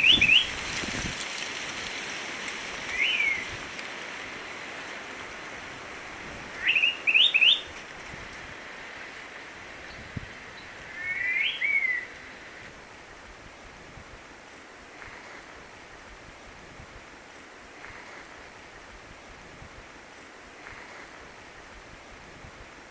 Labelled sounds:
Helmeted Manakin (Antilophia galeata)
- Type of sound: call